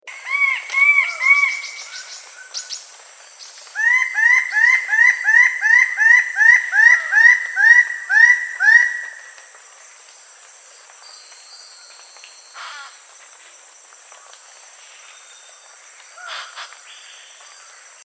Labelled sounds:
Lesser Bird-of-paradise (Paradisaea minor)
- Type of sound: song
- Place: Nimbokrang, Indonesia
- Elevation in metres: 40
- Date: 2009-07-30